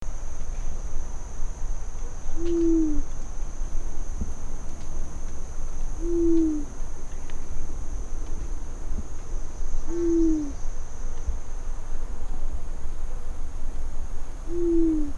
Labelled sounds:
White-throated Quail-Dove (Zentrygon frenata)
- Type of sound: song
- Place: Mindo, San Miguel de los Bancos, Pichincha, Ecuador
- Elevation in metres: 1300
- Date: 2020-08-23 11:10